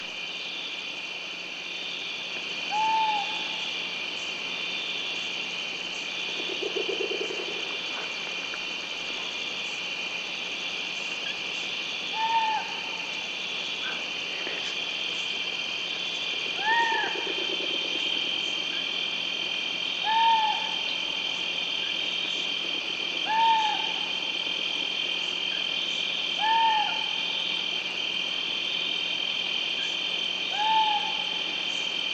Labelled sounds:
Band-bellied Owl (Pulsatrix melanota)
- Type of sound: call, song
- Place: Wildsumaco, 5km NW Guagua Sumaco, Napo, Ecuador
- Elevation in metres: 1500
- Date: 2012-08-26 18:50
- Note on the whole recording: Natural voc. Birds not seen